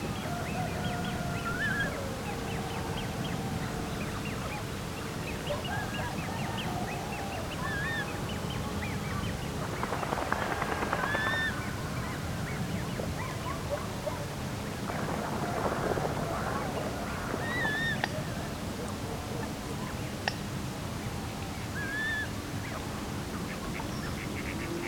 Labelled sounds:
Eurasian Coot (Fulica atra)
- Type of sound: begging call